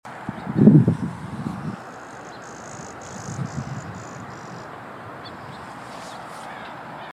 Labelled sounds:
Clay-colored Sparrow (Spizella pallida)
- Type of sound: song
- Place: Lake Hodges, San Diego County, California, United States
- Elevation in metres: 120
- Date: 2014-06-06 09:00
- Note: Converted from mp4 to mp3. Natural song, no playback used